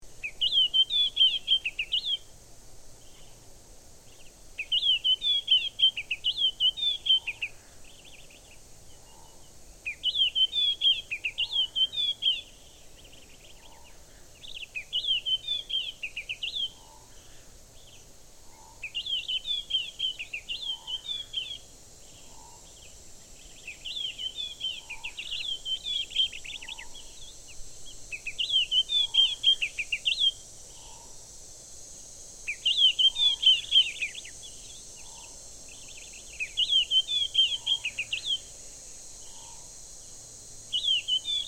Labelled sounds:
White-browed Scrub Robin (Cercotrichas leucophrys)
- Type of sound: song
- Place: Tent with a view' lodge, Saadani, Tanzania
- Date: 2008-01-06